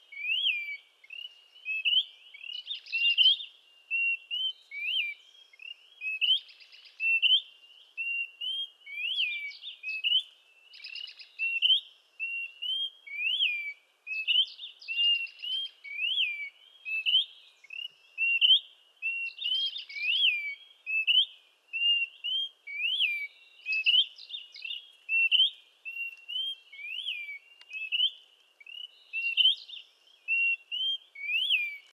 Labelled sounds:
Greater Pewee (Contopus pertinax)
- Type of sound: dawn song